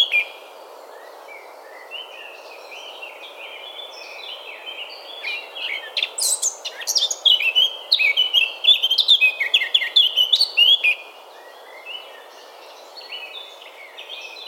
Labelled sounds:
Eurasian Blackcap (Sylvia atricapilla)
- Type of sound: song